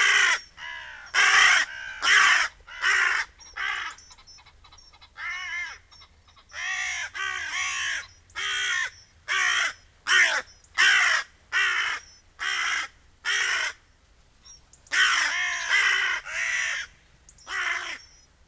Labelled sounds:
Carrion Crow (Corvus corone)